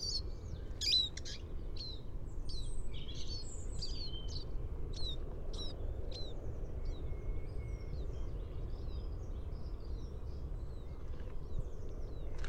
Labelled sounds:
Eurasian Siskin (Spinus spinus)